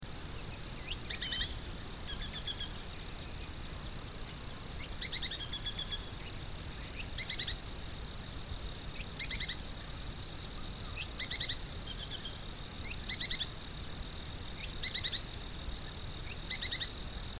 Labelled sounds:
Spix's Spinetail (Synallaxis spixi)
- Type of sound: song
- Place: Gleba maior Reserva Biológica Estadual do Sassafrás, Doutor Pedrinho, Santa Catarina, Brazil
- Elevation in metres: 920
- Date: 2008-06-08